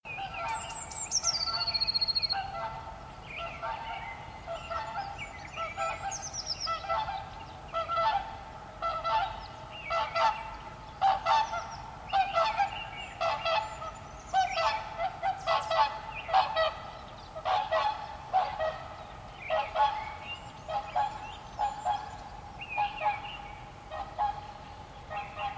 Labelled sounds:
Whooper Swan (Cygnus cygnus)
- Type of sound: flight call
- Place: Ruotila, Kouvola, Kymenlaakso, Finland
- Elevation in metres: 40
- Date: 2016-05-01 06:40